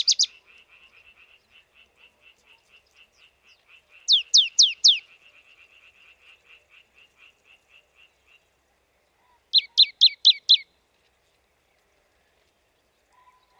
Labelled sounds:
Dusky Warbler (Phylloscopus fuscatus)
- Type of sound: song